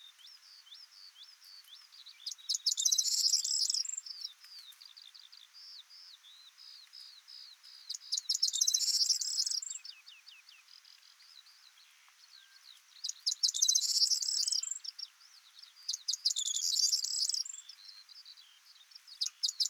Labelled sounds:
Corn Bunting (Emberiza calandra)
- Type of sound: song